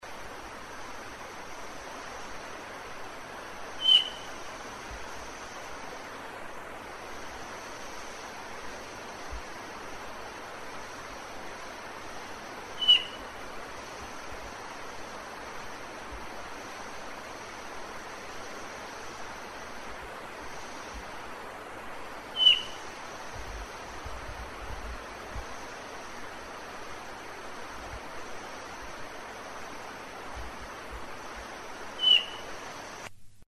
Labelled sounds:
Ochre-breasted Antpitta (Grallaricula flavirostris)
- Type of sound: song
- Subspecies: boliviana
- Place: Apa Apa, near Chulumani, La Paz, Bolivia
- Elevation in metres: 1950
- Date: 2006-04-19 12:00